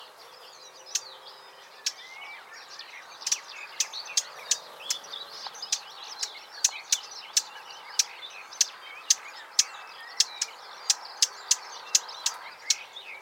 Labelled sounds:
Common Whitethroat (Curruca communis)
- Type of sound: call
- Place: Wetteraukreis (near Reichelsheim (Wetterau)), Darmstadt, Hessen, Germany
- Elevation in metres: 140
- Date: 2018-05-31 10:00